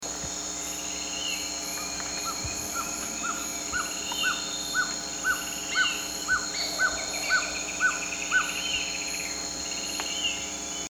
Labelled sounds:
Amazonian Trogon (Trogon ramonianus)
- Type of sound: song
- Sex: male
- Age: adult
- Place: Careiro, Amazonas, Brazil
- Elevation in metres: 20
- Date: 2020-07-10 07:00